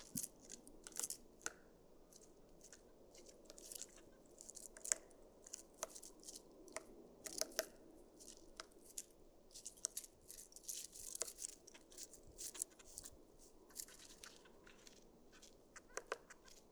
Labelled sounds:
Eurasian Three-toed Woodpecker (Picoides tridactylus)
- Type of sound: drumming